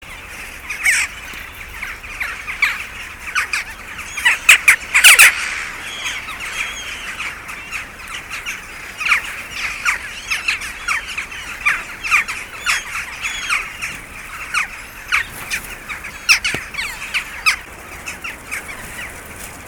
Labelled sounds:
Western Jackdaw (Coloeus monedula)
- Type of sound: call
- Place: Cheboksary, gorod Cheboksary, Chuvashia, Russian Federation
- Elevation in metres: 140
- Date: 2013-10-26 10:00